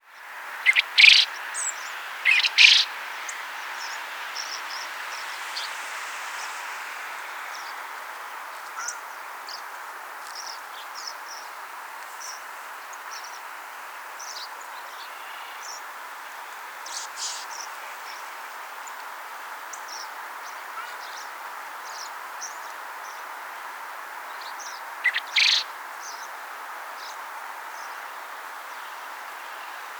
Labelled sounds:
Japanese Quail (Coturnix japonica)
- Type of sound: song
- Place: 大宁水库及其东部永定河废弃河道, Beijing, China
- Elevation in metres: 50
- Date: 2023-04-01 08:29
- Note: several birds singing in bushes by the lake, probably passers by